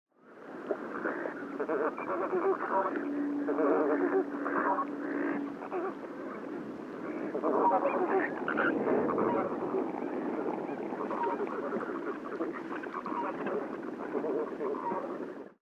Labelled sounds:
Chilean Flamingo (Phoenicopterus chilensis)
- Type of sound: call
- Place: Laguna Pozuelos, Jujuy, Argentina
- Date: 2013-10-18 12:00